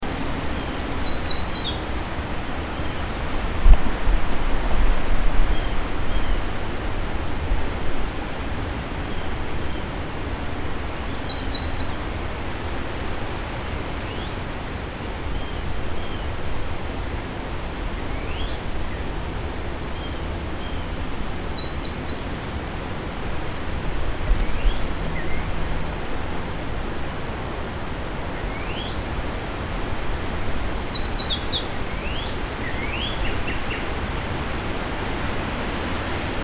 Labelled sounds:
Indigo Bunting (Passerina cyanea)
- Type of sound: song
- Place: Overland Park Arboretum & Botanical Gardens, Johnson County, Kansas, United States
- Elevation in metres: 300
- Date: 2017-05-16 08:11
- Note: Likely same bird as recorded previous day in same location - XC371687. Somewhat truncated song in woods surrounding garden area near walkway